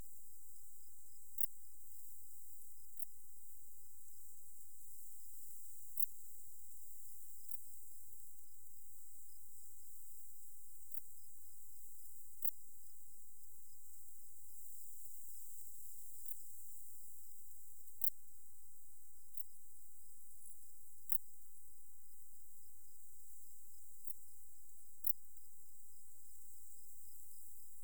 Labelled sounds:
Pholidoptera femorata
- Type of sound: calling song
- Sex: male
- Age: adult
- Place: Gjirokastër, Cajupit plain, 25.VII.2023 loc. 4, Albania
- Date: 2023-07-25 16:26